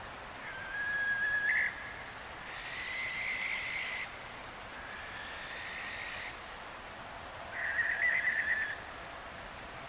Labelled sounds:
Western Barn Owl (Tyto alba)
- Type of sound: call
- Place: Coutances, Manche, Normandie, France
- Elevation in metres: 40
- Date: 2021-05-05 23:30